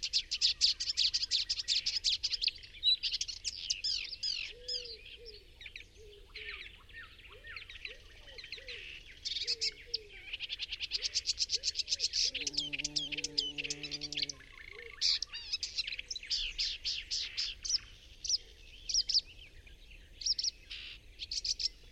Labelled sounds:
Marsh Warbler (Acrocephalus palustris)
- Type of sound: song